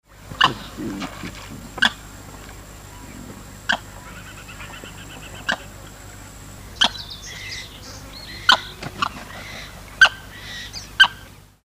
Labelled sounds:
Limpkin (Aramus guarauna)
- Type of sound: call
- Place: Saladillo, Buenos Aires, Argentina